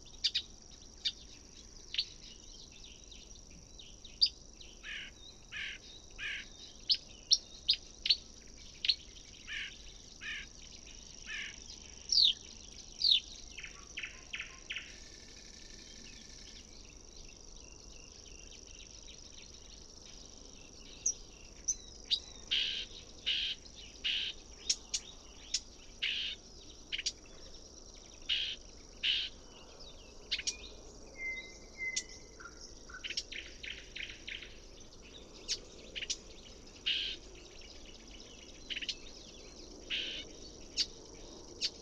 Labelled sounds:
Marsh Warbler (Acrocephalus palustris)